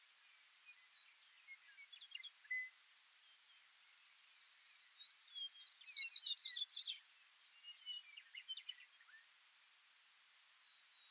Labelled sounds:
Sprague's Pipit (Anthus spragueii)
- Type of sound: flight song